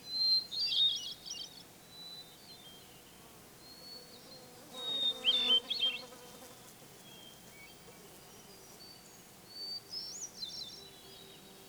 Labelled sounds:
Hermit Thrush (Catharus guttatus)
- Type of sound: song